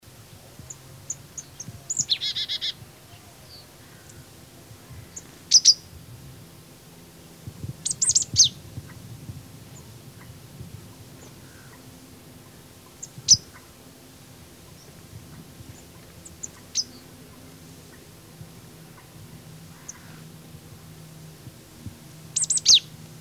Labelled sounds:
Marsh Tit (Poecile palustris)
- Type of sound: call
- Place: Trønninge Mose, Denmark
- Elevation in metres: 7
- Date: 1983-03-26
- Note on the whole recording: Tape ref. A_480-500